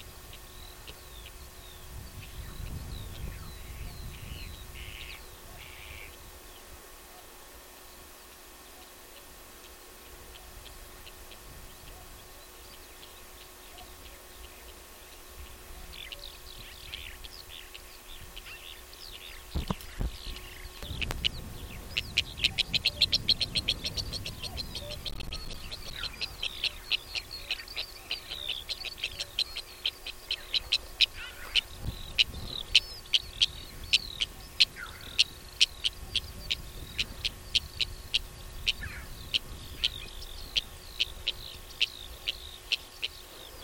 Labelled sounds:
Tibetan Partridge (Perdix hodgsoniae)
- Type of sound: call